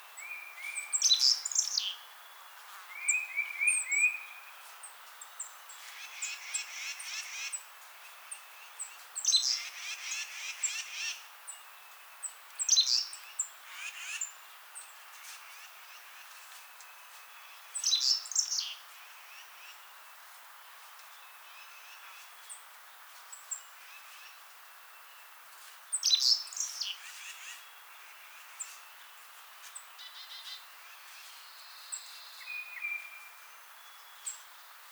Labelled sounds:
Carolina Chickadee (Poecile carolinensis)
- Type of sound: call
- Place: Moody Landing, Page County, Virginia, United States
- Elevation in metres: 200
- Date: 2023-04-04 12:03